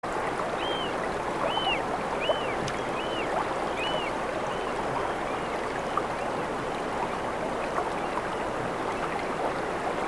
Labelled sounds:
Common Gull (Larus canus)
- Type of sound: flight call
- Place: Khonuu, Momskiy Natsional'nyy Ulus, Respublika Sakha (Yakutiya), Russian Federation
- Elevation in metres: 200
- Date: 2021-06-06 22:00